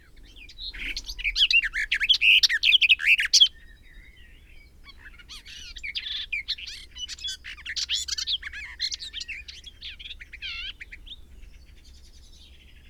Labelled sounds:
Garden Warbler (Sylvia borin)
- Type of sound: song
- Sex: male
- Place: Ryedale District (near Helperthorpe), North Yorkshire, England, United Kingdom
- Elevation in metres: 80
- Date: 2012-06-12 04:41